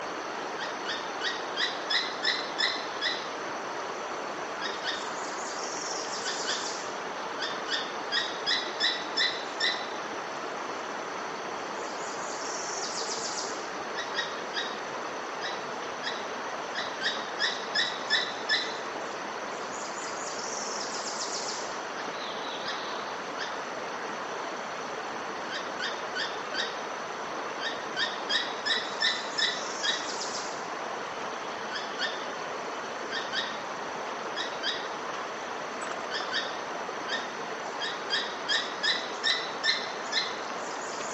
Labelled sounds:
Buff-throated Tody-Tyrant (Hemitriccus rufigularis)
- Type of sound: song
- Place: Wildsumaco, 5km NW Guagua Sumaco, Napo, Ecuador
- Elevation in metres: 1400
- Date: 2010-08-17 10:15